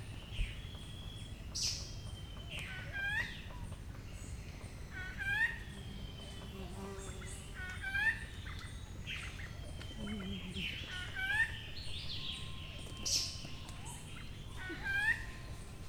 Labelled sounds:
Ruddy Foliage-gleaner (Clibanornis rubiginosus)
- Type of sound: song